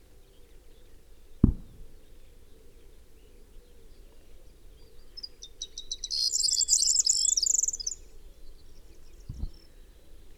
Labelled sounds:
Corn Bunting (Emberiza calandra)
- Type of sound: song